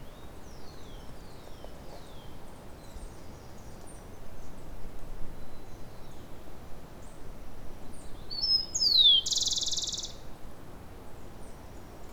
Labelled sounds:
Rufous-collared Sparrow (Zonotrichia capensis)
- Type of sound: song